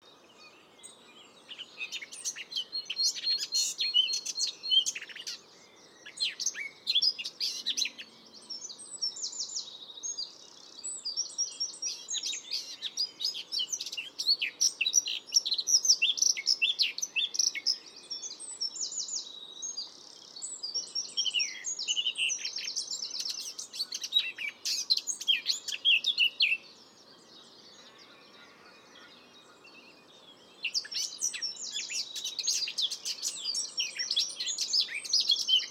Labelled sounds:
Eurasian Blackcap (Sylvia atricapilla)
- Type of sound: song
- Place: Great Britain (near Heybridge), Essex, England, United Kingdom
- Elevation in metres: 10
- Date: 2022-04-08 07:30